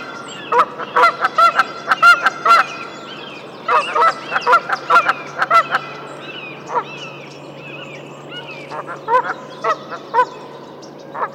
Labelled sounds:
Canada Goose (Branta canadensis)
- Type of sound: call